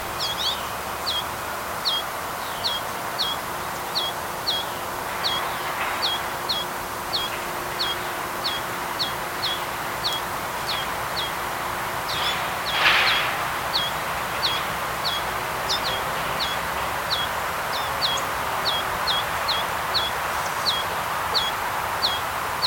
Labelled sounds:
American Goldfinch (Spinus tristis)
- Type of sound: begging call
- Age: juvenile
- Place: Ernest Oros Nature Preserve, Avenel, New Jersey, United States
- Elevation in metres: 0
- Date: 2020-09-21 07:30
- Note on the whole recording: Wildflower Field